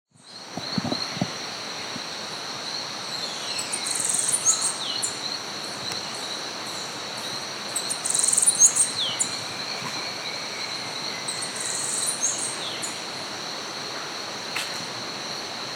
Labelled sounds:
Bananaquit (Coereba flaveola)
- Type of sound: song
- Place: Asa Wright Nature Centre, Trinidad & Tobago
- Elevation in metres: 280
- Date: 2019-02-20 07:00
- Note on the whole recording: Natural song from a bird in the subcanopy of secondary woodland along entrance driveway. Loud stream noise